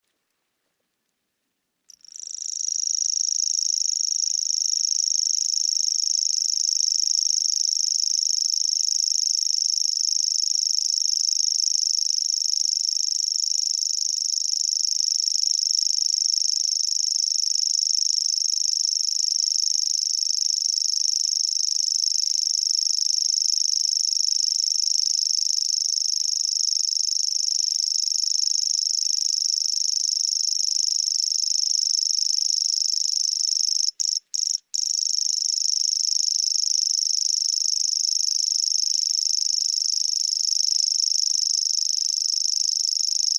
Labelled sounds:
Common Grasshopper Warbler (Locustella naevia)
- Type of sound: song
- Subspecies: naevia
- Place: Champion Moor, Slaidburn, Lancashire, England, United Kingdom
- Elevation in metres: 280
- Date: 2020-06-09 00:00
- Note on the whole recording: Part of a much longer recording